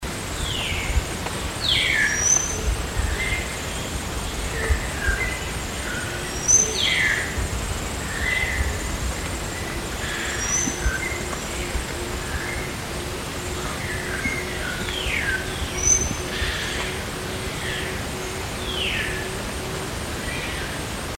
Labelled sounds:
Brown-winged Starling (Aplonis grandis)
- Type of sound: call
- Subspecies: macrura
- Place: Mt Austen, Guadalcanal, Solomon Islands
- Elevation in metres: 360
- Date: 2006-12-10 06:12
- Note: Seen? Also various unidentified. Tape ref. B 262-264